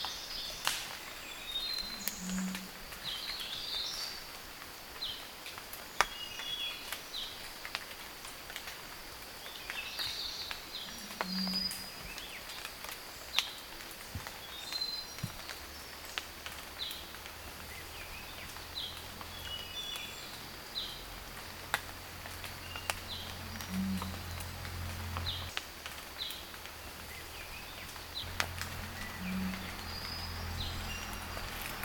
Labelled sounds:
White-bellied Imperial Pigeon (Ducula forsteni)
- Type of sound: call